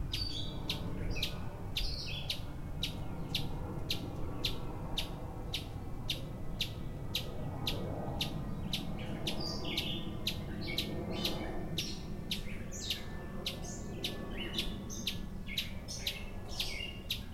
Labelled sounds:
Ovenbird (Seiurus aurocapilla)
- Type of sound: alarm call